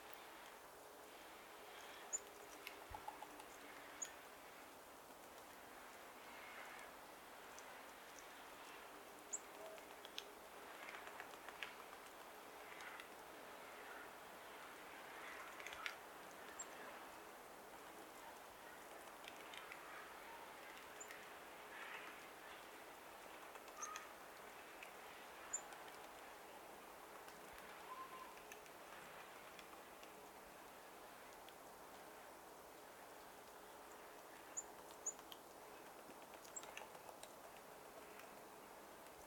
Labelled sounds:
Willow Tit (Poecile montanus)